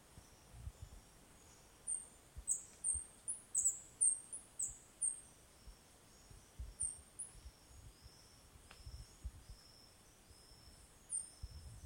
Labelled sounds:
Tooth-billed Hummingbird (Androdon aequatorialis)